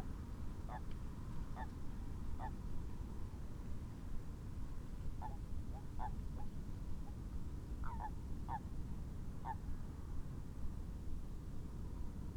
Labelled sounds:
Common Toad (Bufo bufo)
- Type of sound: advertisement call